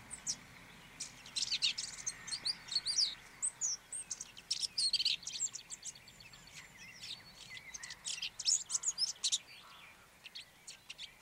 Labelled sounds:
Red-backed Shrike (Lanius collurio)